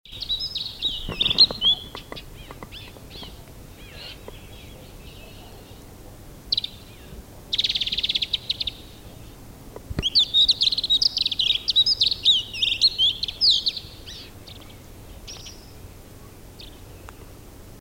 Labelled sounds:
Alpine Accentor (Prunella collaris)
- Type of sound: flight call, song
- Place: Pınarbaşı Köyü, Çamardı, Niğde, Turkey
- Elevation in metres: 3200
- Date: 2011-05-21 09:00